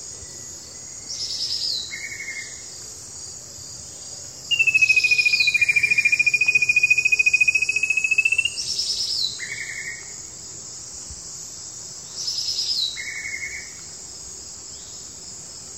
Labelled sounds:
Rufous-capped Antthrush (Formicarius colma)
- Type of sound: song